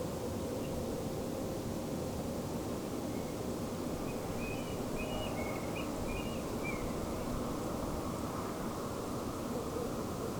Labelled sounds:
Eurasian Stone-curlew (Burhinus oedicnemus)
- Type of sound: nocturnal flight call
- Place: Moeskroen, Henegouwen, Waals Gewest, Belgium
- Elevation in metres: 30
- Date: 2020-04-05 01:26
- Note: une première pour la région mouscronnoise